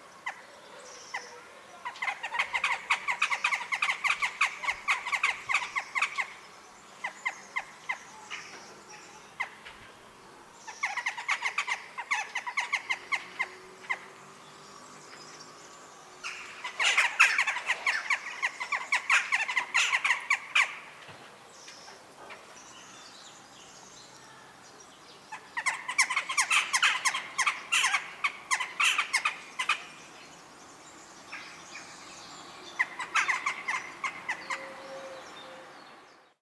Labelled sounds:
Western Jackdaw (Coloeus monedula)
- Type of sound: call